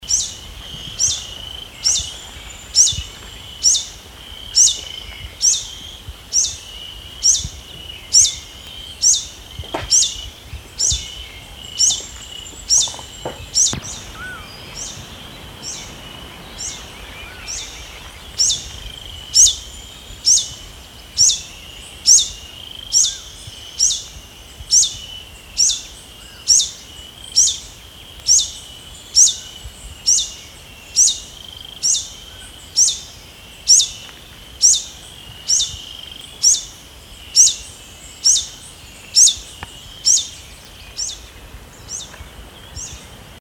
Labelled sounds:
Hooded Mountain Tanager (Buthraupis montana)
- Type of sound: dawn song
- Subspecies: cucullata
- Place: Sucumbíos: La Sofia road, Ecuador
- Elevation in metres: 2400
- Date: 2012-03-28 06:00